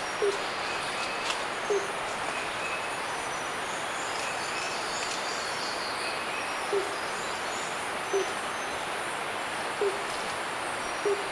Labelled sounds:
Short-legged Ground Roller (Brachypteracias leptosomus)
- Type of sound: song